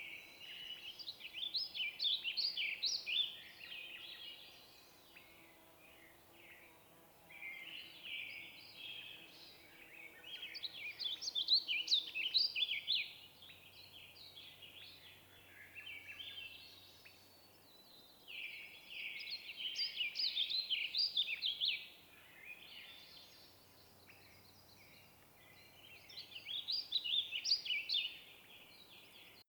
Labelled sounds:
Warbling Vireo (Vireo gilvus)
- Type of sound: song